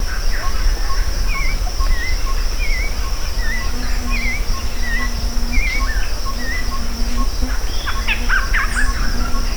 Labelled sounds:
Gabela Akalat (Sheppardia gabela)
- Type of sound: song
- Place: Kumbira - Gabela area (ANGOLA BIRDING ROUTE), Angola
- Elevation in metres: 1100
- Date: 2021-08-27 11:05